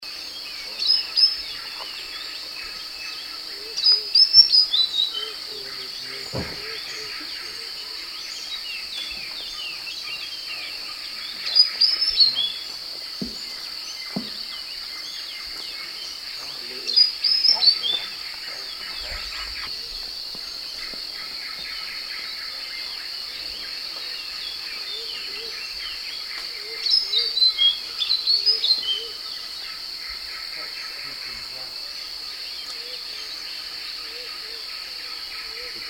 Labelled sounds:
Arafura Fantail (Rhipidura dryas)
- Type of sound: song
- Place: Sumba - forest patch km 51, Indonesia
- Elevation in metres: 650
- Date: 2015-06-14 09:00